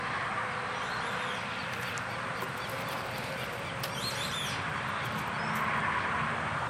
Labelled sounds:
White-faced Whistling Duck (Dendrocygna viduata)
- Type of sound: flight call, song
- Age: adult
- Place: Embrapa Arroz-Feijão, Goianira, Goiás, Brazil
- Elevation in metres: 750
- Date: 2022-12-29 8:02
- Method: in the hand